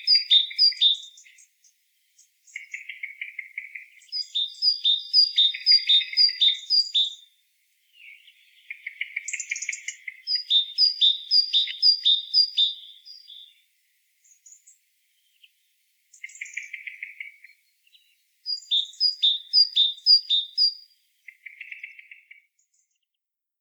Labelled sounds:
Great Tit (Parus major)
- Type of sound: song